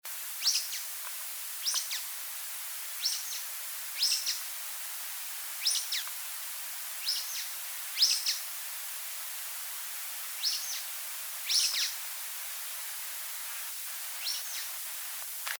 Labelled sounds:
Sulphur-bellied Flycatcher (Myiodynastes luteiventris)
- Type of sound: call
- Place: South Fork Cave Creek Canyon, Chiricahua Mountains, Cochise County, Arizona, United States
- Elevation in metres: 1700
- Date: 1988-08-03